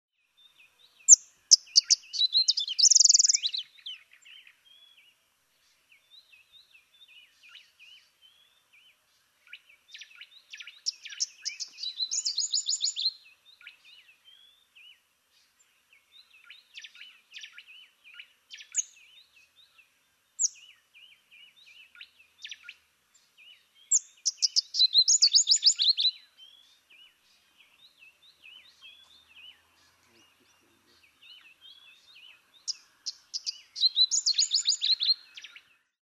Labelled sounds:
White-bellied Sunbird (Cinnyris talatala)
- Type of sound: song
- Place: Mkhuze Game Reserve, Kwazulu-Natal, South Africa
- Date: 2014-11-05 06:00